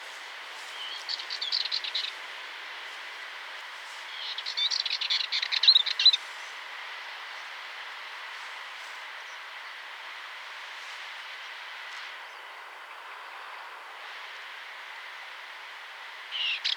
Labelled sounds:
Dartford Warbler (Curruca undata)
- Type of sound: song
- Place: Ersa, Haute-Corse, Corsica, France
- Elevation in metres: 0
- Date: 2019-04-15 07:00